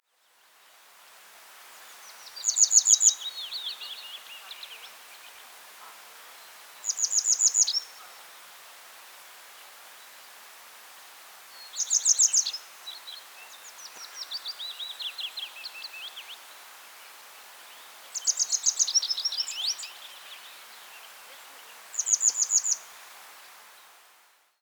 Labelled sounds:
Grey Wagtail (Motacilla cinerea)
- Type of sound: song
- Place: Gmina Szczytna (near Szczytna), kłodzki, Województwo dolnośląskie, Poland
- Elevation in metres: 750
- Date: 2019-05-01 11:15
- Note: The same bird as XC470708. Mountain peat bog, high pass filter 1500 Hz, ZOOM H1n